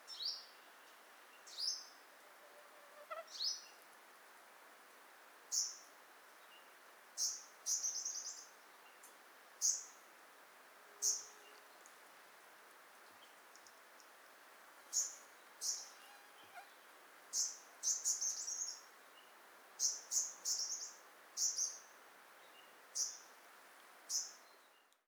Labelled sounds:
Purple Sunbird (Cinnyris asiaticus)